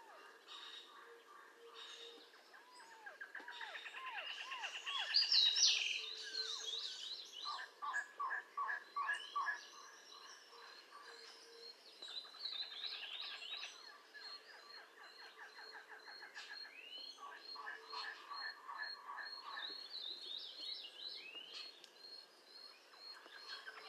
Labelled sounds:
Citreoline Trogon (Trogon citreolus)